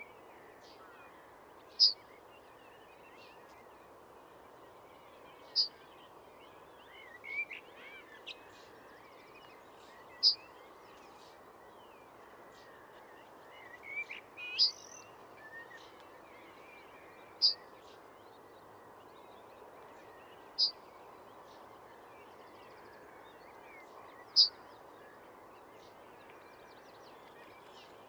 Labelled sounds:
Yellowhammer (Emberiza citrinella)
- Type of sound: call